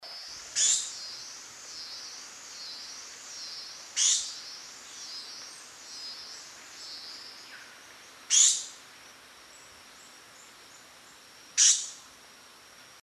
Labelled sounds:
Black-cheeked Gnateater (Conopophaga melanops)
- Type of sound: call
- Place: Estação Ecológica de Murici, Murici, Alagoas, Brazil
- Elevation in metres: 580
- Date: 2002-10-10 08:30
- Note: DCB 428-10